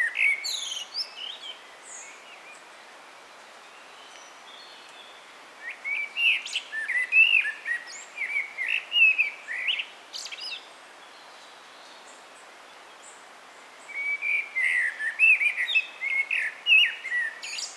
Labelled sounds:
Common Blackbird (Turdus merula)
- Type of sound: song